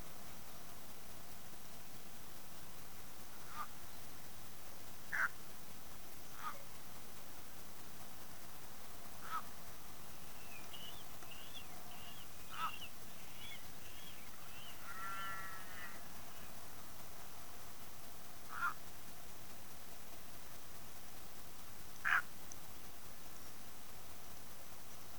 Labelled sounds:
Little Egret (Egretta garzetta)
- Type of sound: call, flight call
- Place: Tacumshin Lake (East End), County Wexford, Ireland
- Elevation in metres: 0
- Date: 2023-09-06 23:00